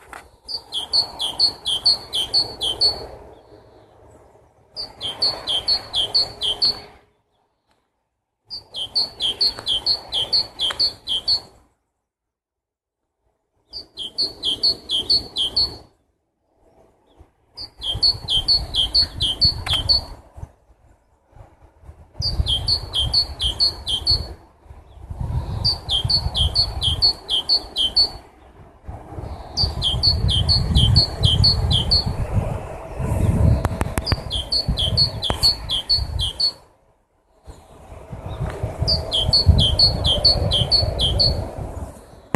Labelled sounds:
Great Tit (Parus major)
- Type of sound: song
- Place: Gmina Dębica (near Dębica), dębicki, Województwo podkarpackie, Poland
- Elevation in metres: 240
- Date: 2018-04-06 07:30